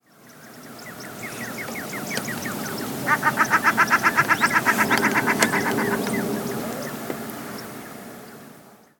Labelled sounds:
Common Shelduck (Tadorna tadorna)
- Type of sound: flight call
- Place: Sacca di Scardovari, Rovigo, Veneto, Italy
- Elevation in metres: 0
- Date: 2024-03-16 14:00